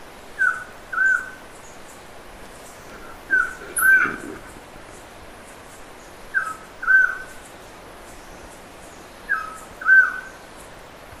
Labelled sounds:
Crested Quetzal (Pharomachrus antisianus)
- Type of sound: song
- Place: Yanayacu Biol. Stat., Cosanga, Provincia de Napo, Ecuador
- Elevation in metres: 2100
- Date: 2009-11-02 17:30